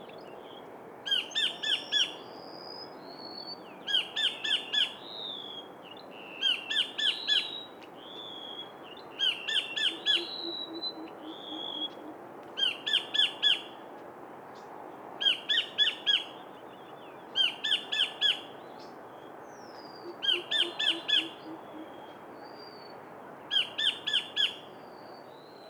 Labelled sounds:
Collared Kingfisher (Todiramphus chloris)